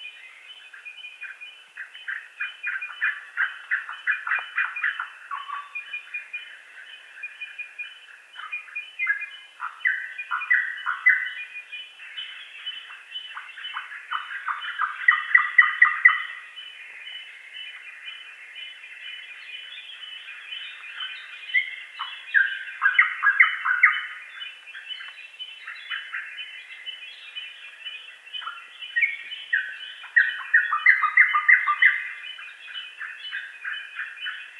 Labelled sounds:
Western Nicator (Nicator chloris)
- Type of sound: song